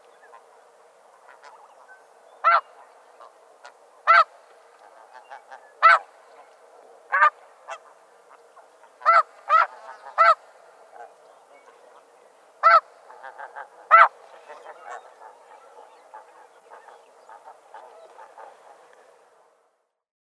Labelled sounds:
Snow Goose (Anser caerulescens)
- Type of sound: call